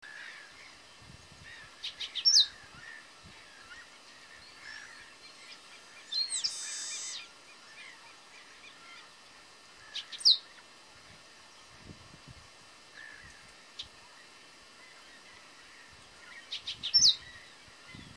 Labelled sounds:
Yellow-winged Blackbird (Agelasticus thilius)
- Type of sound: song
- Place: Bañado Los Indios, Rocha, Uruguay
- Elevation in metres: 00
- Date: 2007-09-09 9:40